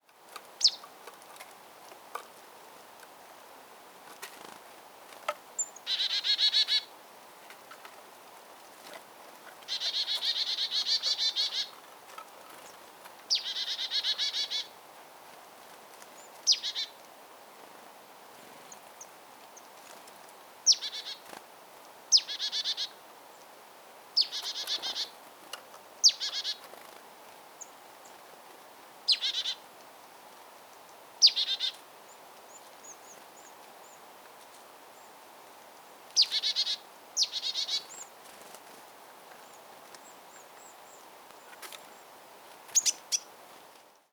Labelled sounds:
Marsh Tit (Poecile palustris)
- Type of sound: call
- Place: Järveküla, Viljandi Parish, Viljandi maakond, Estonia
- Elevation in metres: 50
- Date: 2024-01-20 10:30
- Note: "Pitche-dadada" type calls